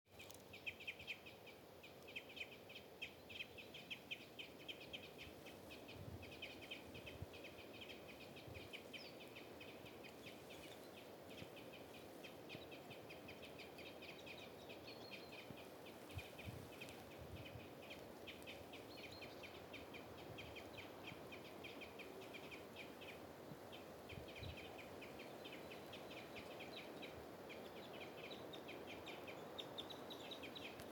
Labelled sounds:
Red Crossbill (Loxia curvirostra)
- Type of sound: call, duet, flight call
- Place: San Giovanni in Fiore, Italy
- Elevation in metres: 1550
- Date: 2023-11-15 09:45